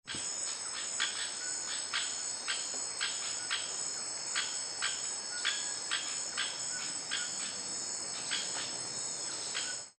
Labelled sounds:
Red-crowned Ant Tanager (Habia rubica)
- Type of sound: song
- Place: Sinop, Mato Grosso, Brazil
- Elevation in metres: 360
- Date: 2016-08-01 18:00